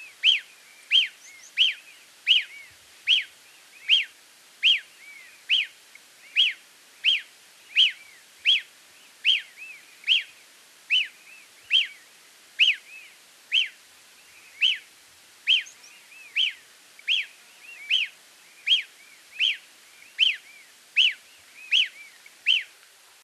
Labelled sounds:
Chilean Elaenia (Elaenia chilensis)